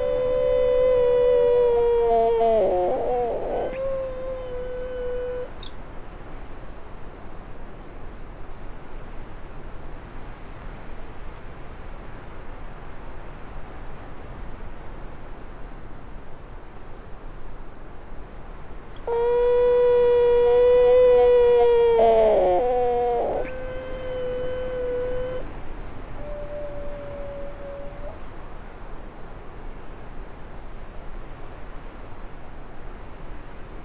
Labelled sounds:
Magenta Petrel (Pterodroma magentae)
- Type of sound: call